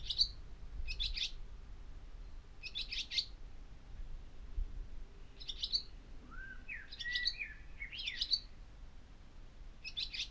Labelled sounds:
Barn Swallow (Hirundo rustica)
- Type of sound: flight call, song
- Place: Ryedale District (near Helperthorpe), North Yorkshire, England, United Kingdom
- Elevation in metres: 80
- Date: 2017-06-21 03:40